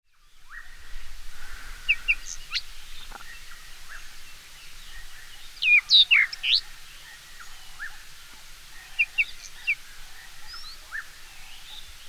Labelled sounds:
Groundscraper Thrush (Turdus litsitsirupa)
- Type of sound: song
- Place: Eweni, Champagne Castle, Drakensberg, KwaZulu-Natal, South Africa
- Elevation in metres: 1500
- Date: 2015-11-21 05:30
- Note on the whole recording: Lone bird singing from a telephone pole on an open hillside